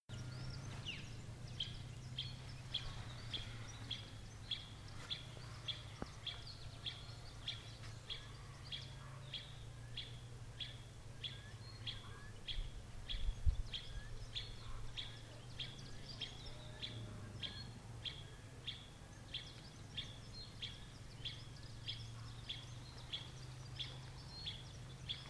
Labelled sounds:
Lesser Honeyguide (Indicator minor)
- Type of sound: song
- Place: Noukransboskamp, South Cape DC, Western Cape, South Africa
- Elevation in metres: 190
- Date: 2018-07-31 12:00